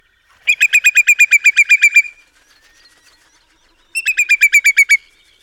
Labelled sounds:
Eurasian Whimbrel (Numenius phaeopus)
- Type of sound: call
- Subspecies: islandicus
- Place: Westfjords Region, Iceland
- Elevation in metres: 70
- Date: 2017-07-01 07:00